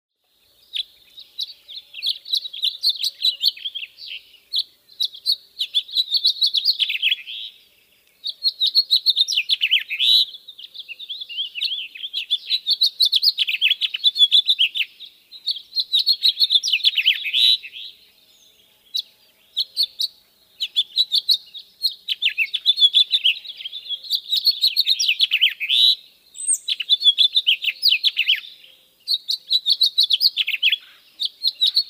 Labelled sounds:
House Finch (Haemorhous mexicanus)
- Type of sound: song
- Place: Otay Mountain, near Dulzura, San Diego County, California, United States
- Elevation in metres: 1000
- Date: 2020-06-17 05:20
- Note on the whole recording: one singing from fence at sunrise